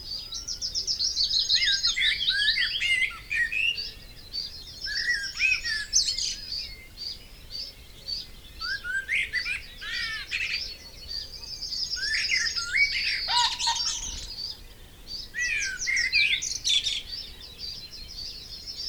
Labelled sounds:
Willow Warbler (Phylloscopus trochilus)